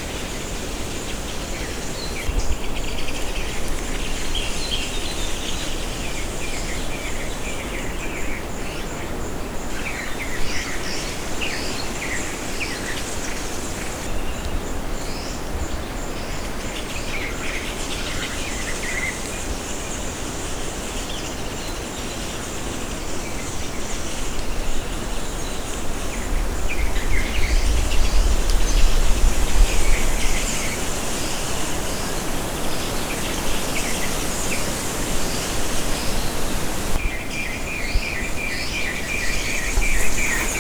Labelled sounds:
Clarke's Weaver (Ploceus golandi)
- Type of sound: call